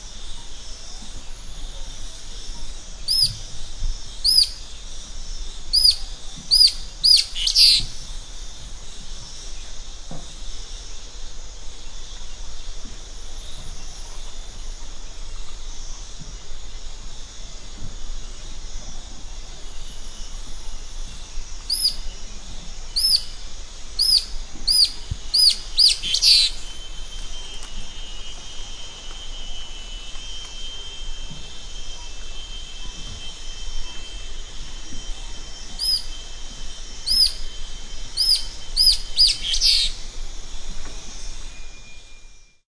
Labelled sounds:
Sulphury Flycatcher (Tyrannopsis sulphurea)
- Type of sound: dawn song